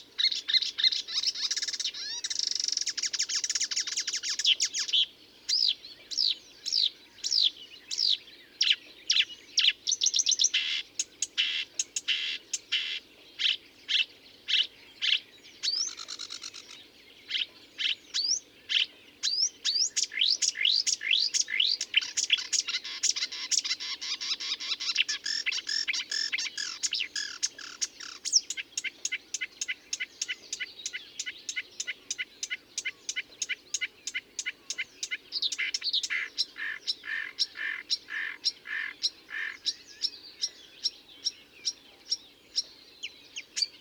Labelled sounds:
Marsh Warbler (Acrocephalus palustris)
- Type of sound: song